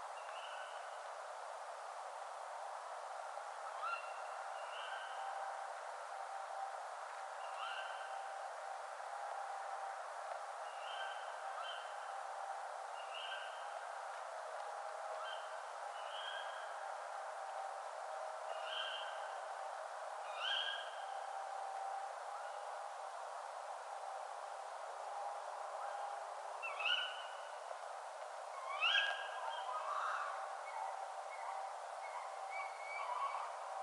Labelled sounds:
Tawny Owl (Strix aluco)
- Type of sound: call